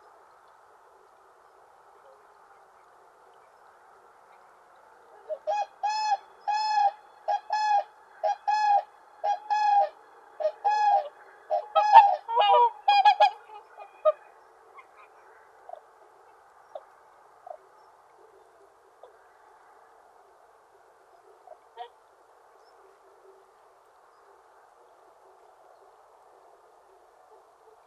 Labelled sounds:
Whooper Swan (Cygnus cygnus)
- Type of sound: call